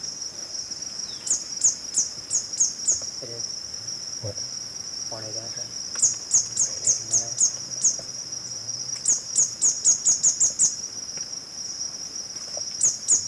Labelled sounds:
Ornate Stipplethroat (Epinecrophylla ornata)
- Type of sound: song